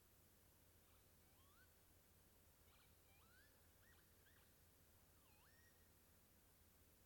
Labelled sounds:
Northern Lapwing (Vanellus vanellus)
- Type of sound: song
- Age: adult
- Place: Isle of Rum, Scotland, United Kingdom
- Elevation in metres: 10
- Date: 2021-03-18 22:19
- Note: Nocturnal display